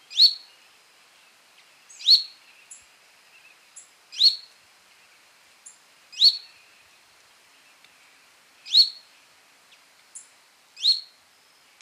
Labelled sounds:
Yellow-olive Flatbill (Tolmomyias sulphurescens)
- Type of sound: call